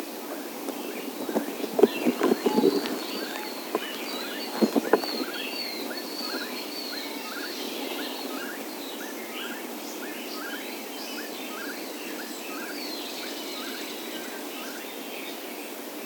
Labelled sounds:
Eastern Whip-poor-will (Antrostomus vociferus)
- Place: Grey Cloud Dunes SNA (near Cottage Grove), Washington County, Minnesota, United States
- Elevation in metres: 240
- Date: 2023-05-21 05:00